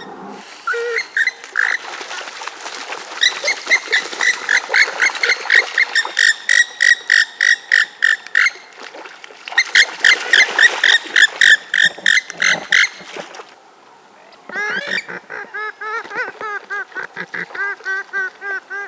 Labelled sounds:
Western Swamphen (Porphyrio porphyrio)